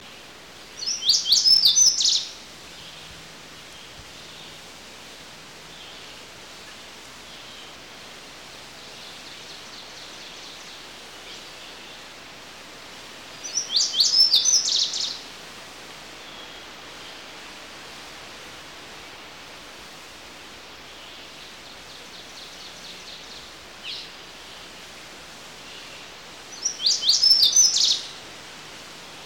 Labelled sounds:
Indigo Bunting (Passerina cyanea)
- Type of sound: song
- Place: Ozark Mountains, AR, United States
- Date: 1999-04-25 07:00
- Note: ID certainty 100%. (Archiv. tape 73 side A track 18 seq. B)